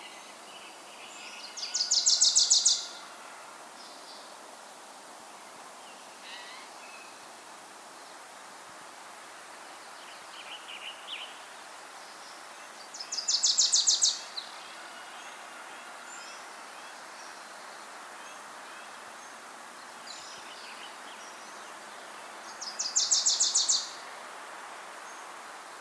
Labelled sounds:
Wilson's Warbler (Cardellina pusilla)
- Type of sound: song
- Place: Larry Scott Trail/Discovery Rd Pond, Port Townsend, Jefferson County, Washington, United States
- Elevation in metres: 30
- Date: 2021-05-14 07:30